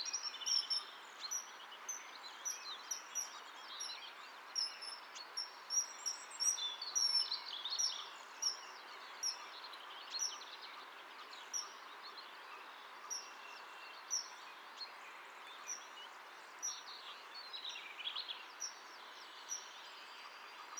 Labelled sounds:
Common Kingfisher (Alcedo atthis)